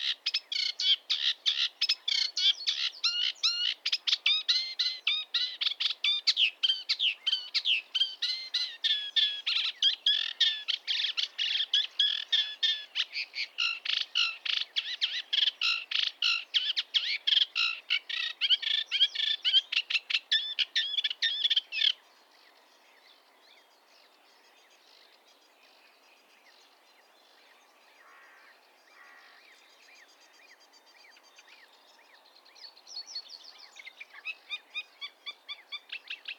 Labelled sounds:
Eurasian Reed Warbler (Acrocephalus scirpaceus)
- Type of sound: song